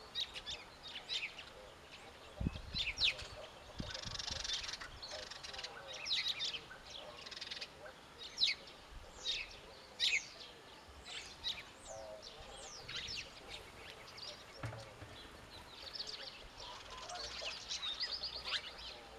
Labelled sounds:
Eurasian Tree Sparrow (Passer montanus)